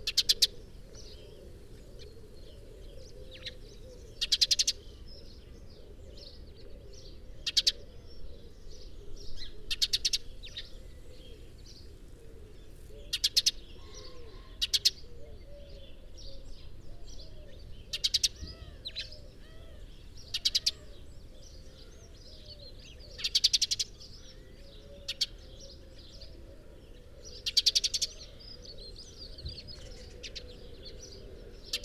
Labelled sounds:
Eurasian Tree Sparrow (Passer montanus)
- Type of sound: call